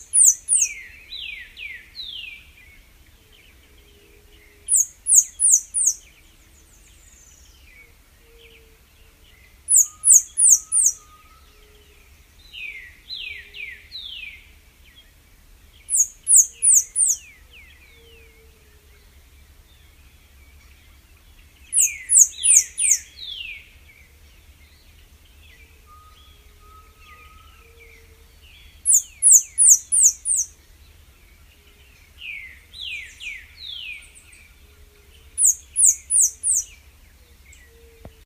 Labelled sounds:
Saffron-billed Sparrow (Arremon flavirostris)
- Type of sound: song